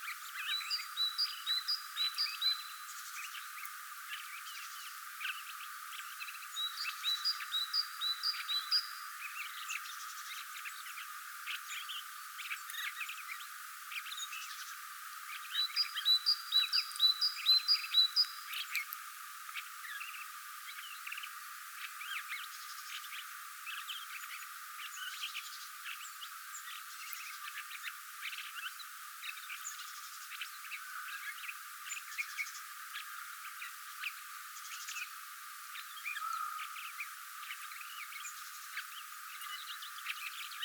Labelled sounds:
Great Tit (Parus major)
- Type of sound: subsong